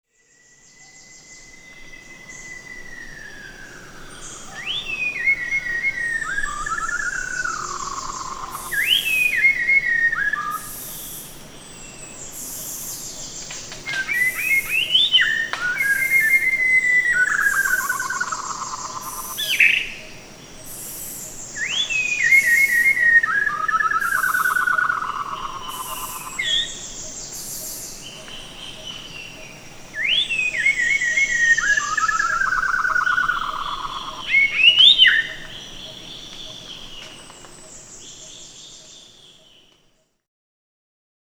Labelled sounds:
White-browed Shama (Copsychus luzoniensis)
- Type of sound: song
- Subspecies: luzoniensis
- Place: Mount Makiling, Luzon, Philippines
- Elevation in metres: 500